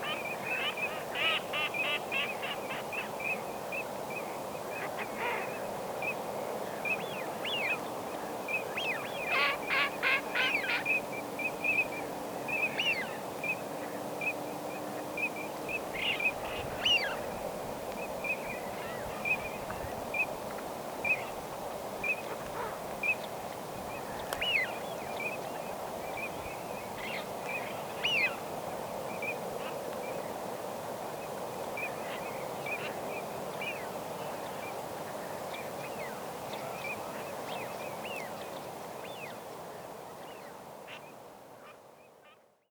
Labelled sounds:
Eurasian Wigeon (Mareca penelope)
- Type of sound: song